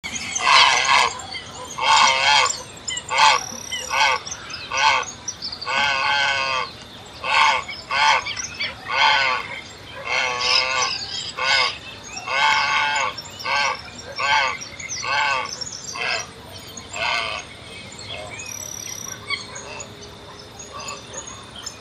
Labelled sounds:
Cocoi Heron (Ardea cocoi)
- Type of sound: flight call
- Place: Piscicultura - Goiânia, Goiânia, Goiás, Brazil
- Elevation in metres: 700
- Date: 2018-06-20 6:54